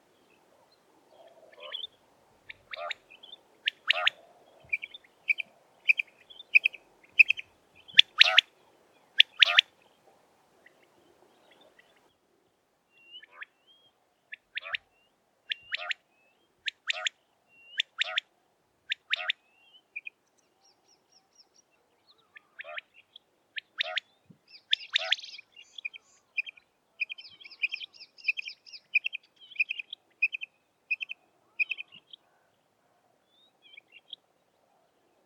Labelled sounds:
Common Quail (Coturnix coturnix)
- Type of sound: call
- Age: adult
- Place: Aberdeen Plain (near Noagashoogte), Western District, Eastern Cape, South Africa
- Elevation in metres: 480
- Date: 2022-08-10 07:00
- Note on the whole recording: Several Common Quails heard calling from an open plain with a few scattered bushes early in the morning about half an hour before sunrise in late winter